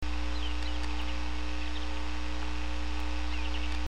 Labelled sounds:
Ruddy Turnstone (Arenaria interpres)
- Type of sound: flight call
- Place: Praia do Gamela, Sirinhaém, Pernambuco, Brazil
- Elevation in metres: 0
- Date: 2005-11-26 7:20